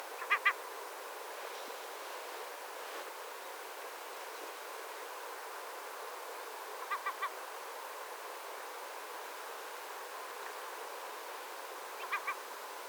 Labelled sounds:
Vega Gull (Larus vegae)
- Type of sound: call
- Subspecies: mongolicus
- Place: Baikal Ringing Station, Tankhoy, Irkutsk, Russian Federation
- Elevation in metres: 440
- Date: 2018-06-09 08:22